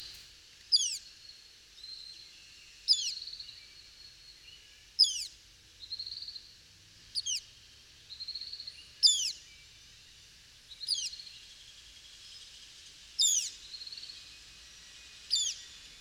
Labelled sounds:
Social Flycatcher (Myiozetetes similis)
- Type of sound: call
- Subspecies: texensis
- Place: Minatitlán, Minatitlán, Veracruz, Mexico
- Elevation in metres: 10
- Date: 2019-06-06 06:30
- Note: wiltronics mono amplified TAscam DR05